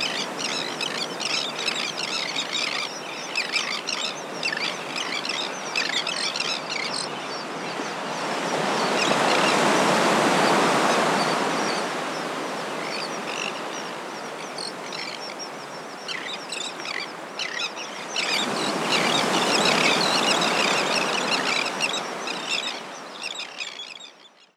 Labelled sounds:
Elegant Tern (Thalasseus elegans)
- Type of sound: call